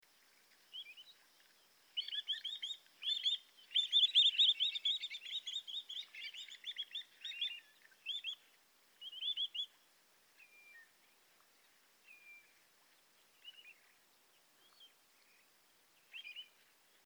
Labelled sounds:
Terek Sandpiper (Xenus cinereus)
- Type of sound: call, flight call
- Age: adult
- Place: Chong Ming Dong Tan NR, China
- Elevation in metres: 0
- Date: 2019-08-20 8:10
- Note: 惊飞